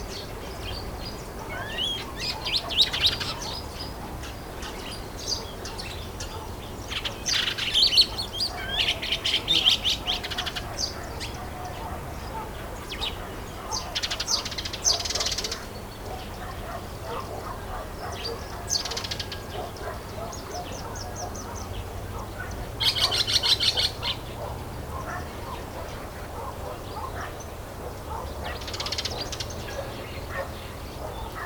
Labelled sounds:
Daurian Starling (Agropsar sturninus)